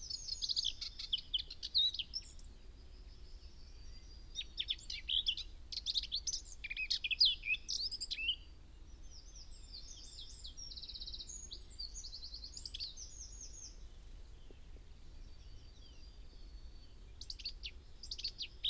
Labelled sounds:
Eurasian Blackcap (Sylvia atricapilla)
- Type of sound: song